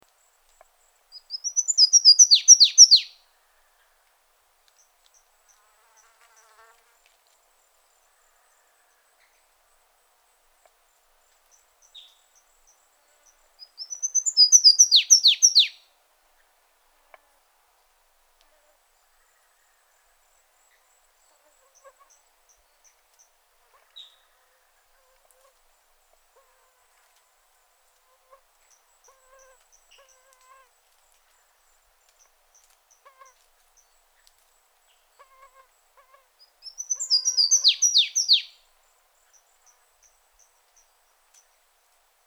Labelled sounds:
Flavescent Warbler (Myiothlypis flaveola)
- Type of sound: canto
- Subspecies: flaveola
- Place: Área 6 - Consultoria Terracal, Guadalupe-PI, Piauí, Brazil
- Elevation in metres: 155
- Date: 2015-03-19 16:00